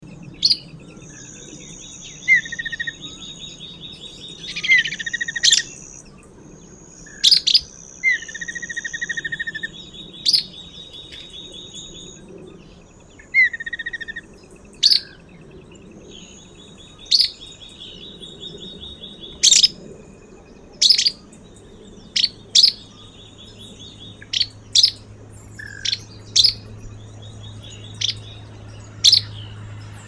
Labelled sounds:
Mouse-colored Tyrannulet (Phaeomyias murina)
- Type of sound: song
- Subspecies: incomta
- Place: Finca Los Cactos, Tocaima, Cundinamarca, Colombia
- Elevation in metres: 380
- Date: 2022-04-24 06:36